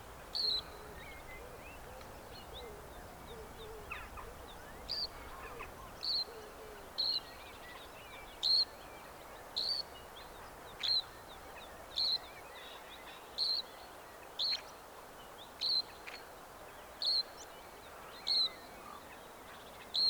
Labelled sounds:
Great Grey Shrike (Lanius excubitor)